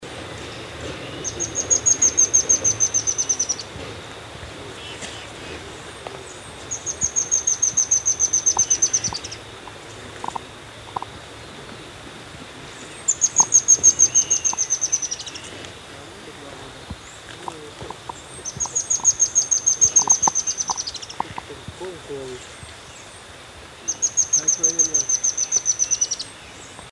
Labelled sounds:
Ash-browed Spinetail (Cranioleuca curtata)
- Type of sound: song
- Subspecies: cisandina
- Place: Zamora-Chinchipe: SE Zumba, Ecuador
- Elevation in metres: 755
- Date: 2004-10-23 12:00
- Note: Dry forest along river